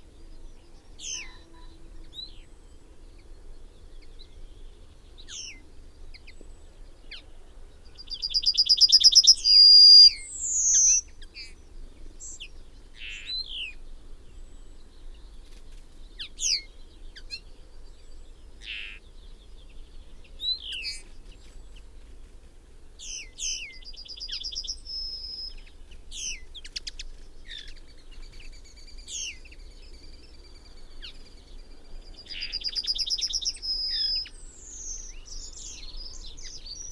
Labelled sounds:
Yellowhammer (Emberiza citrinella)
- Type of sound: song